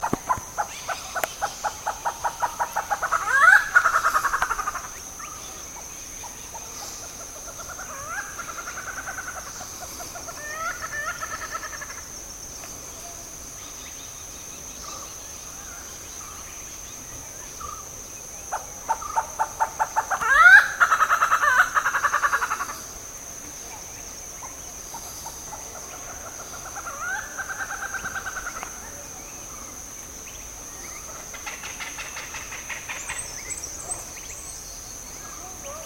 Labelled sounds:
Malabar Grey Hornbill (Ocyceros griseus)
- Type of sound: call
- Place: Molem National Park, Goa, India
- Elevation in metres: 100
- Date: 2013-03-08 05:30
- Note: Two flocks of birds calling out to each other at late in the afternoon